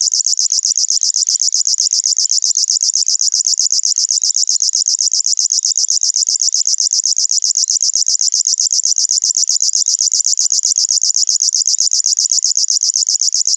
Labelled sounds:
River Warbler (Locustella fluviatilis)
- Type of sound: song